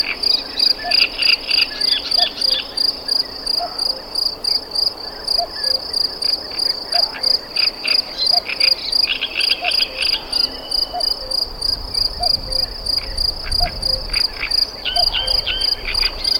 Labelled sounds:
Common Cuckoo (Cuculus canorus)
- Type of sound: call
- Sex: male
- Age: adult
- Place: Alsónémedi, Gyál District, Pest County, Hungary
- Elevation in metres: 100
- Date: 2018-05-07 18:30
- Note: The first call in the calling sequence suffers from a syntax error, containing the first element ("cu") of the normal "cu-coo" call, only